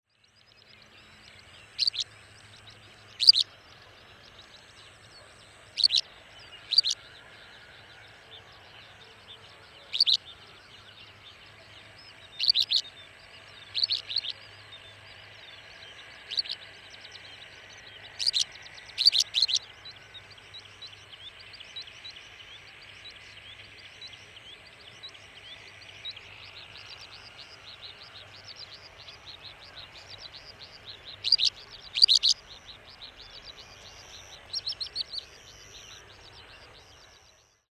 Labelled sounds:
Oriental Skylark (Alauda gulgula)
- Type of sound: call
- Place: Hessaraghatta Kere, Karnataka, India
- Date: 2019-04-03 6:12